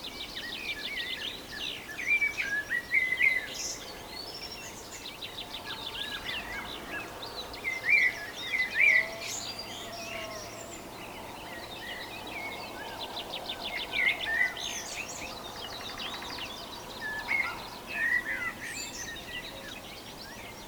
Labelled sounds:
Common Blackbird (Turdus merula)
- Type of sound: song